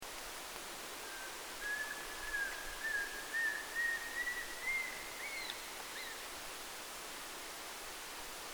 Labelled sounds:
Eurasian Pygmy Owl (Glaucidium passerinum)
- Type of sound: song
- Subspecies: passerinum
- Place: Bandrów Narodowy, Poland
- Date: 2012-10-02 18:20
- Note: scale song or called 'autumn song' - here probably male in reaction to presence of Young and female